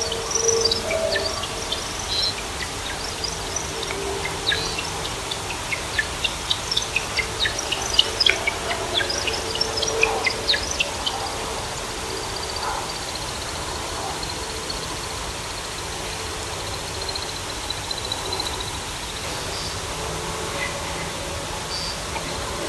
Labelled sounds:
American Woodcock (Scolopax minor)